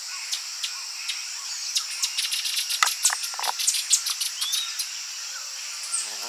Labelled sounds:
Masked Tanager (Stilpnia nigrocincta)
- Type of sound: call
- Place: Sani Lodge, Sucumbíos, Ecuador
- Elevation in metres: 240
- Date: 2019-06-07 10:00